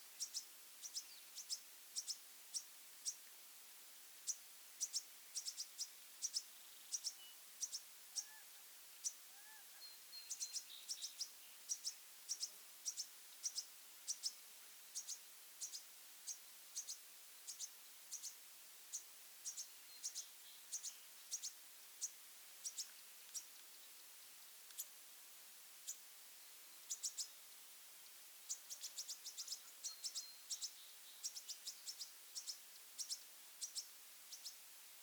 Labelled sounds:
Lucy's Warbler (Leiothlypis luciae)
- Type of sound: begging call